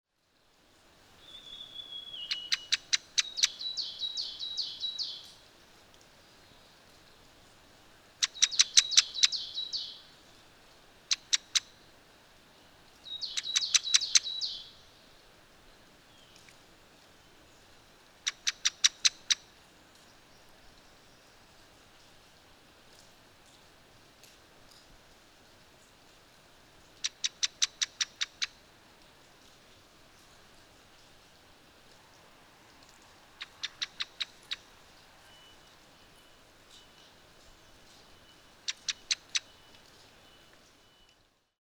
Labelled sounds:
White-collared Blackbird (Turdus albocinctus)